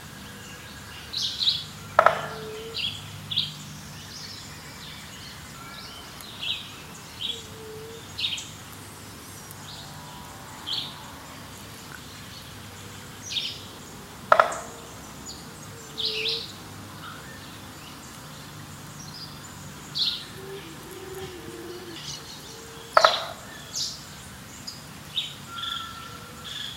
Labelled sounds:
Pale-billed Woodpecker (Campephilus guatemalensis)
- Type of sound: drumming
- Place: Rancho Ania, Provincia de Guanacaste, Costa Rica
- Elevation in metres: 150
- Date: 2019-03-09 07:00
- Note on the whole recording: Finca La Fortuna